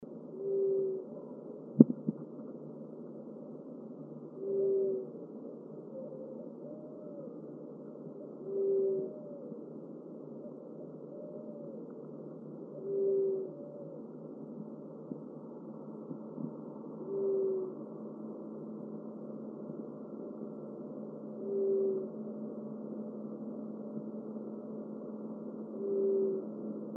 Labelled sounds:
Grey-fronted Dove (Leptotila rufaxilla)
- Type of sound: song
- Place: Barão de Cocais, Minas Gerais State, Brazil
- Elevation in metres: 1
- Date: 2010-06-08 07:05